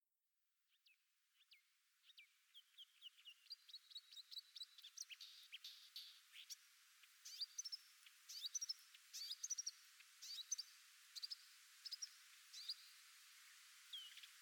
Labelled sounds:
Marsh Warbler (Acrocephalus palustris)
- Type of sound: song
- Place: Vigonza, Provincia di Padova, Veneto, Italy
- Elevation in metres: 10
- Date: 2018-07-16 10:11